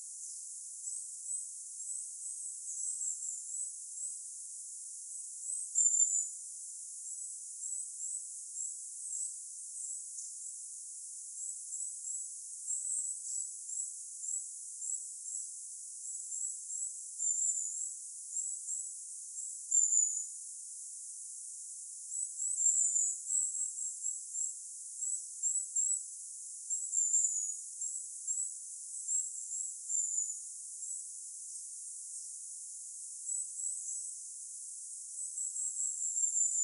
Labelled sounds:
Long-tailed Tit (Aegithalos caudatus)